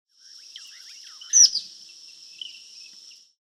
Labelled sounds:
White-breasted Cuckooshrike (Ceblepyris pectoralis)
- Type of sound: call
- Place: Kasanka National Park, Northern Province, Zambia
- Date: 2016-09-22 15:00